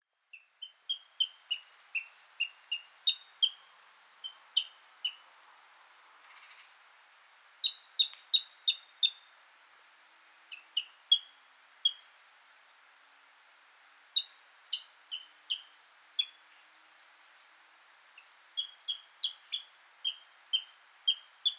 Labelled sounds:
Water Rail (Rallus aquaticus)
- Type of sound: call
- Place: Ponichala Reserve, Georgia
- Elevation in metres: 360
- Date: 2021-09-18 17:00